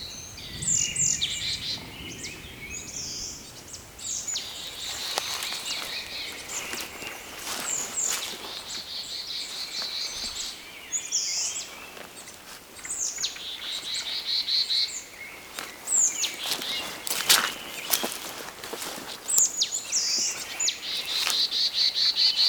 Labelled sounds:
Marsh Tit (Poecile palustris)
- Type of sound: call